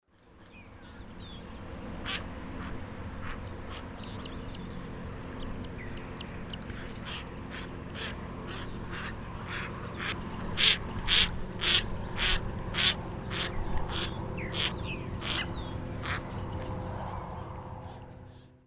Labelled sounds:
White-cheeked Pintail (Anas bahamensis)
- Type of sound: flight call
- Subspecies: rubrirostris
- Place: Guayas: Pacoa Beach, Ecuador
- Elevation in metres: 5